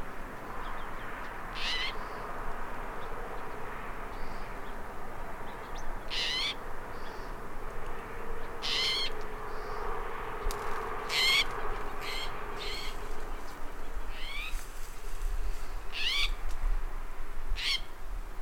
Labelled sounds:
Spotted Towhee (Pipilo maculatus)
- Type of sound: adult female; RECR T3 and COHA calls in background Recorded on a Marantz PMD661 recorder using a Sennheiser ME66 microphone. playback-used:no